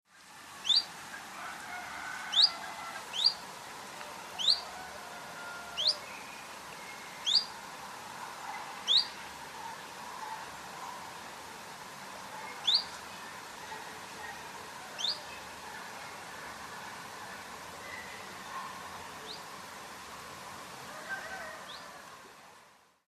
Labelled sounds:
Common Chiffchaff (Phylloscopus collybita)
- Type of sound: call
- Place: Briteiros (Santo Estêvão), Guimarães, Braga, Portugal
- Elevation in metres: 130
- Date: 2019-10-27 14:07